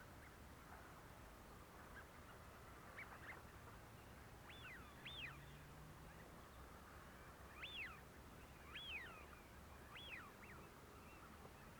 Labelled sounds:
Eurasian Wigeon (Mareca penelope)
- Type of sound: call